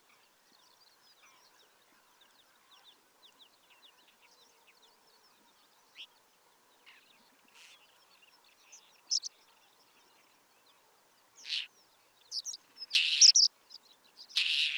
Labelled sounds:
Isabelline Wheatear (Oenanthe isabellina)
- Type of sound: song